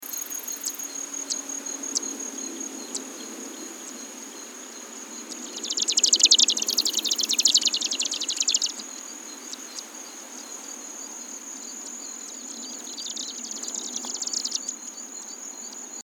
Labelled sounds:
Marsh Grassbird (Helopsaltes pryeri)
- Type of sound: flight call, song
- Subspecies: pryeri
- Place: Tonegawa, Chiba Prefecture, Japan
- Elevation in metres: 0
- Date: 2013-06-29 09:10